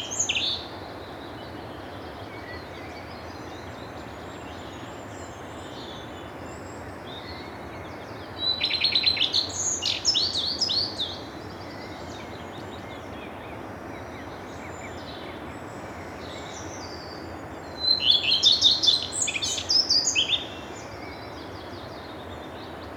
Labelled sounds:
Common Redstart (Phoenicurus phoenicurus)
- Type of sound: song